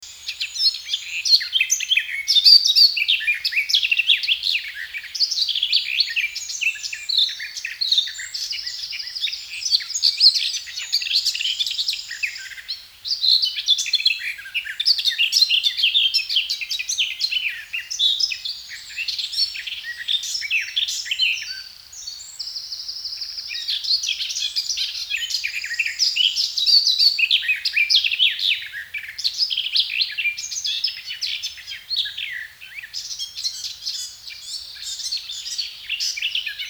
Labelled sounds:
Garden Warbler (Sylvia borin)
- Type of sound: song
- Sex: male
- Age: adult
- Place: Station Lunda, Uppsala län, Sweden
- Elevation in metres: 20
- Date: 2023-06-06 09:00